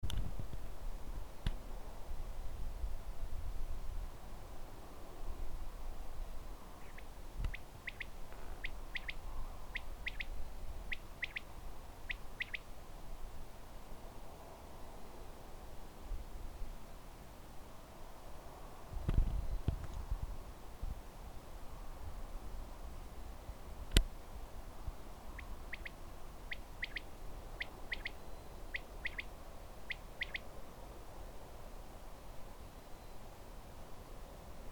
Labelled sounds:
Common Quail (Coturnix coturnix)
- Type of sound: song
- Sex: male
- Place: Nyköping--Kjulshammarfälten, Sweden
- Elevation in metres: 30
- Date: 2020-06-04 23:50